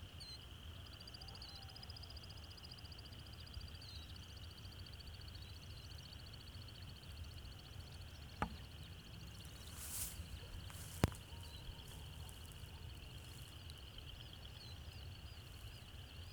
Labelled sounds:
American Woodcock (Scolopax minor)
- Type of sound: call